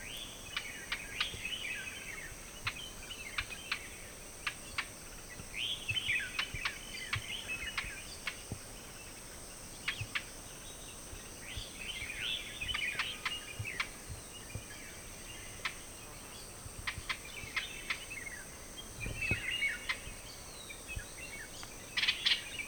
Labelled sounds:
Thick-billed Warbler (Arundinax aedon)
- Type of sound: call
- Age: adult
- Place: Parison's tea estate, Thalapuzha 44, India
- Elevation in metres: 750
- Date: 2023-01-31 17:00